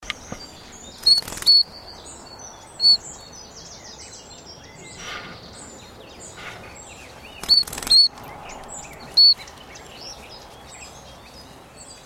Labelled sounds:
Common Chiffchaff (Phylloscopus collybita)
- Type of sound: call
- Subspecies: tristis
- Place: Frankfurt am Main, Darmstadt, Hessen, Germany
- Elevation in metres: 150
- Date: 2016-05-14 11:00